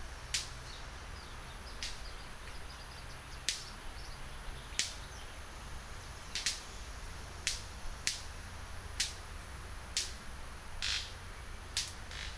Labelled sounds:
Golden-collared Manakin (Manacus vitellinus)